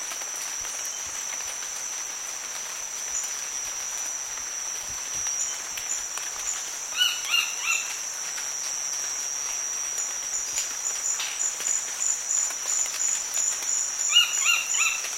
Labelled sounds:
Buff-throated Foliage-gleaner (Automolus ochrolaemus)
- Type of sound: song